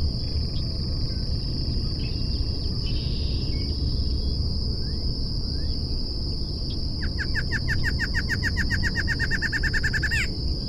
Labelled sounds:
Barred Antshrike (Thamnophilus doliatus)